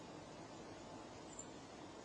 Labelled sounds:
European Robin (Erithacus rubecula)
- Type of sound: flight call
- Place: Lekkerkerk, Nederlek, Zuid-Holland, Netherlands
- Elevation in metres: -2
- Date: 2019-09-21 03:27